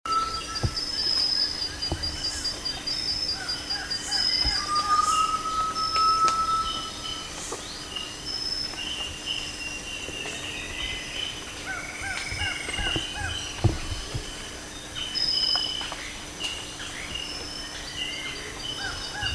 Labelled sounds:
White-shouldered Antshrike (Thamnophilus aethiops)
- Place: PNN Chiribiquete, cunaré- Amú, Colombia
- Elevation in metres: 350
- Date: 2001-01-02